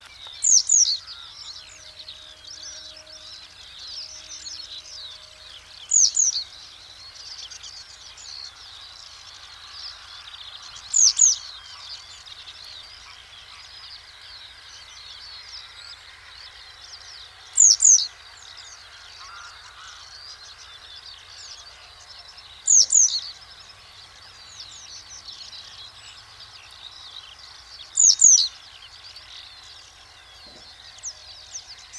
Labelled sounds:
Western Yellow Wagtail (Motacilla flava)
- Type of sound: song
- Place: Gemeinde Apetlon (near Apetlon), Neusiedl am See, Burgenland, Austria
- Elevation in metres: 120
- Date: 2018-04-22 08:30